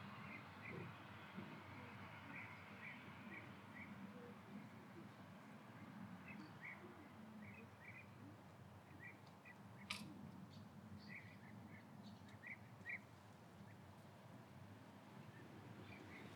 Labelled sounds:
European Bee-eater (Merops apiaster)
- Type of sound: call
- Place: Bobingen / Schwettinger -in Bayern, Germany
- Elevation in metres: 516
- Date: 2022-09-02